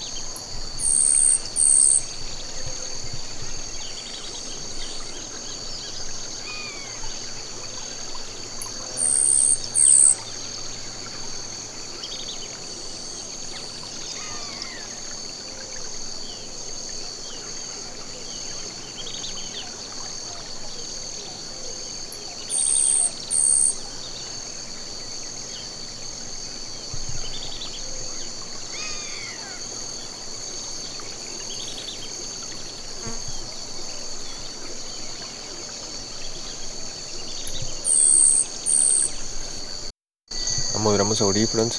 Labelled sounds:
Yellow-browed Sparrow (Ammodramus aurifrons)
- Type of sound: song